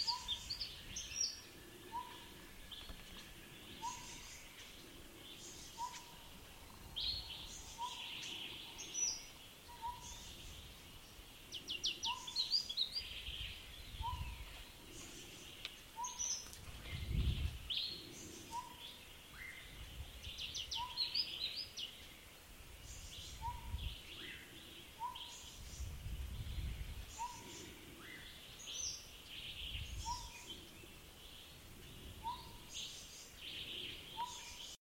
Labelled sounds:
Yellow-throated Woodland Warbler (Phylloscopus ruficapilla)
- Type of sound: song